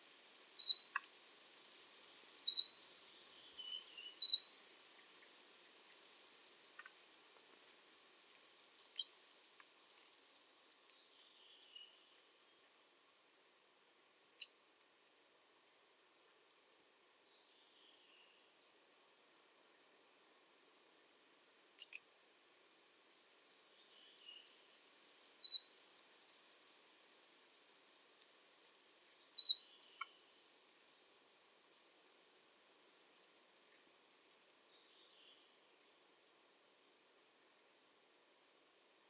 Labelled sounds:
Thrush Nightingale (Luscinia luscinia)
- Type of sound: call
- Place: Tähtvere Parish, Tartu maakond, Estonia
- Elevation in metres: 30
- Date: 2020-07-05 22:00